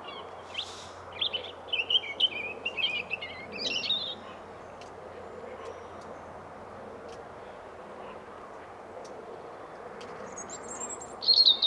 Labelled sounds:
European Robin (Erithacus rubecula)
- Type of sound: song